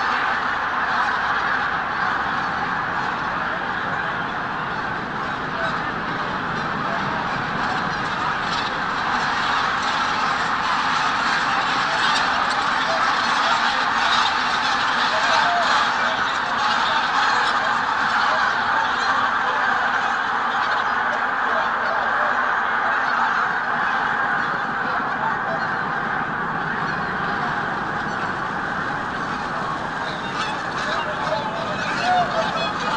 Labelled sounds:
Tundra Bean Goose (Anser serrirostris)